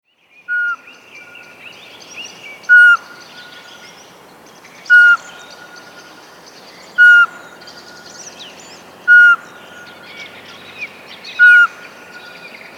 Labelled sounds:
Eurasian Pygmy Owl (Glaucidium passerinum)
- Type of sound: song
- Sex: male
- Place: Nowa Biała/Dębno, Poland
- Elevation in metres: 550
- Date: 2011-03-16 11:00